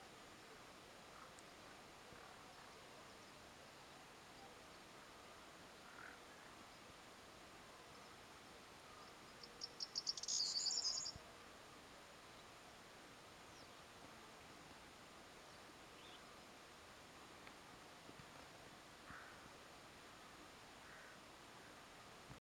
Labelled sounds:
Corn Bunting (Emberiza calandra)
- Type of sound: song